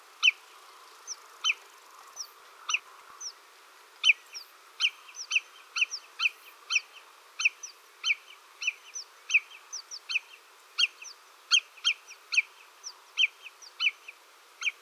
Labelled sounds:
Common Greenshank (Tringa nebularia)
- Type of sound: call
- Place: Yakutsk, Gorod Yakutsk, Sakha (Yakutiya) Republits, Russian Federation
- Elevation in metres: 120
- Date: 2017-07-02 13:30
- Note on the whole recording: High pass filter (1400Hz, 6dB) with Audacity